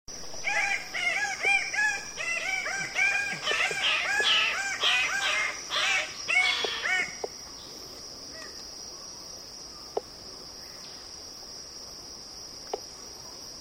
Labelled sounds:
Red Bird-of-paradise (Paradisaea rubra)
- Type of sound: call
- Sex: male
- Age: adult
- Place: Saporkren, Waigeo Selatan, Kabupaten Raja Ampat, Papua Barat, Indonesia
- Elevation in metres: 200
- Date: 2015-06-28 07:00
- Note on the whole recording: A great performance back at the lek on Jun 28. There were 2 two males and three females, the males in full display with the amazing black tail wires dangling and swaying